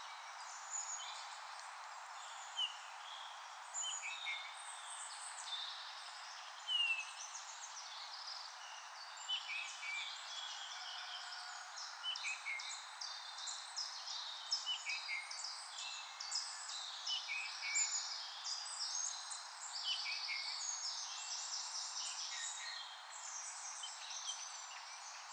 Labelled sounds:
Eurasian Bullfinch (Pyrrhula pyrrhula)